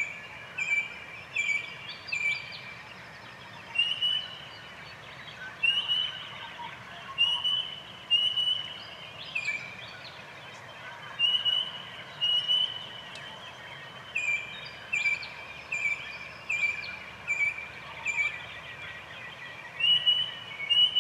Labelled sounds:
Noisy Miner (Manorina melanocephala)
- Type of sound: dawn song